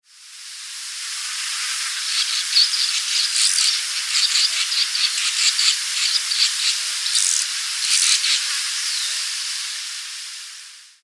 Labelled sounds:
Barn Swallow (Hirundo rustica)
- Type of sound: song
- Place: Buenos Aires, Argentina
- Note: nido activo From Bird Sounds of Southern South America by Lopez-Lanus (2008)